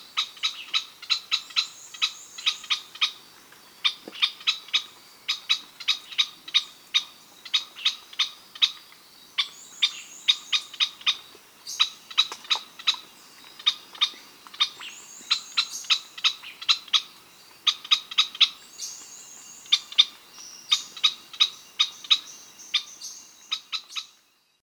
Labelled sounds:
Bahia Spinetail (Synallaxis cinerea)
- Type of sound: song